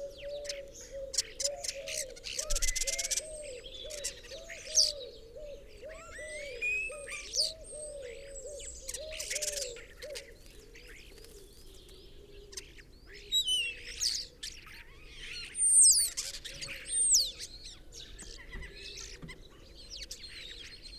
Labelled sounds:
Common Starling (Sturnus vulgaris)
- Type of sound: call